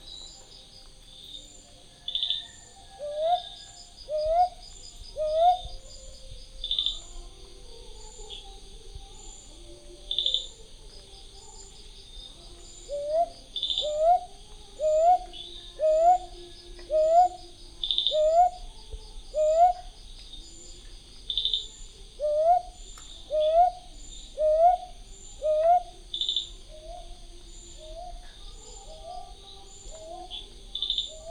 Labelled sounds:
Brown Hawk-Owl (Ninox scutulata)
- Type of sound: call
- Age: adult
- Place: Kodassery, Thrissur, Kerala, India
- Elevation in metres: 30
- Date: 2022-08-23 07:00
- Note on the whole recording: Evening call